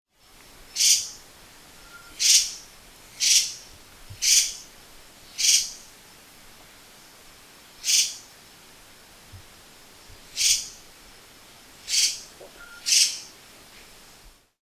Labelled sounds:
Sharp-tailed Streamcreeper (Lochmias nematura)
- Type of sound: call
- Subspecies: sororius
- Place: Wildsumaco, 5km NW Guagua Sumaco, Napo, Ecuador
- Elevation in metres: 1450
- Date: 2011-02-12 15:45
- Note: Natural vocalization, near water thus heavy filtering